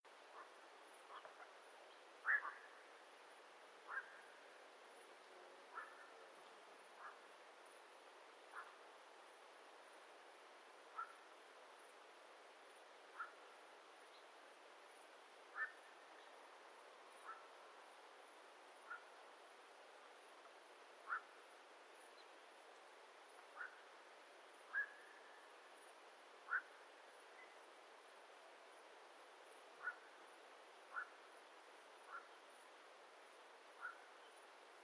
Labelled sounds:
Black-crowned Night Heron (Nycticorax nycticorax)
- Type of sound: call
- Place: Lion-en-Sullias, Loiret, Centre, France
- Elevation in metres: 130
- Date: 2015-07-23 22:11
- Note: two birds flying over, chick of Little Grebe in the back calling